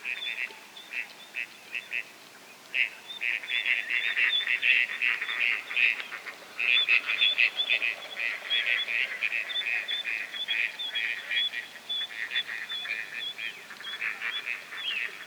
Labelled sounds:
Gadwall (Mareca strepera)
- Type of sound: call, nocturnal flight call
- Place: Radonvilliers, Aube, Grand Est, France
- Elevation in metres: 140
- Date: 2022-01-01 00:00